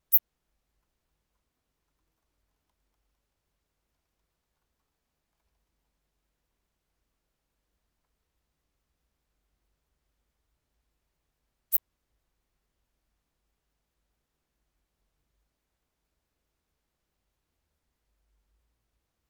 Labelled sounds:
Straight-keeled Saddle Bush-cricket (Steropleurus recticarinatus)
- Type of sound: calling song
- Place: (Andalucia), Doñana National park, along road to Palacio de Doñana, 2014-05-14 loc.1, Spain
- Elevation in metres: 10
- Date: 2014-06-21